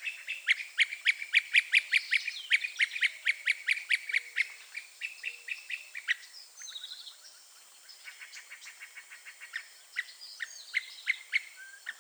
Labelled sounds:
Brown-crested Flycatcher (Myiarchus tyrannulus)